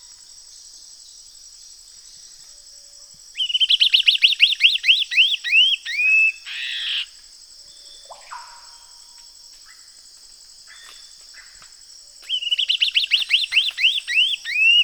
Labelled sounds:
Lunulated Antbird (Oneillornis lunulatus)
- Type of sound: song